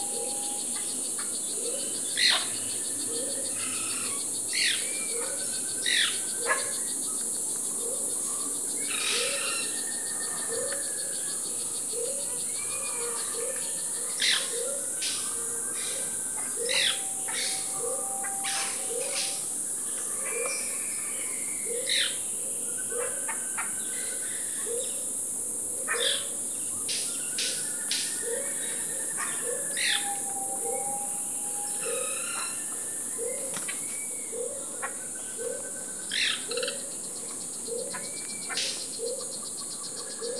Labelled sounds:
White-collared Manakin (Manacus candei)
- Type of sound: song
- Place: La Selva Biological Station, Costa Rica
- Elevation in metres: 60
- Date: 2019-07-19 15:00
- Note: Calls from a female/young male visiting a fruiting melastome, with one or two adult males making display sounds in the background